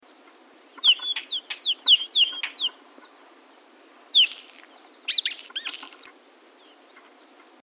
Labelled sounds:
Isabelline Wheatear (Oenanthe isabellina)
- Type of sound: flight call, song
- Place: Gobi Gurvansaikhan National Park, Khankhongor, Umnugovi, Mongolia
- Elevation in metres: 2300
- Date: 2013-05-11 08:00
- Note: This is a short flight song made from the pinnacle of a large boulder on an otherwise bare slope - presumably the male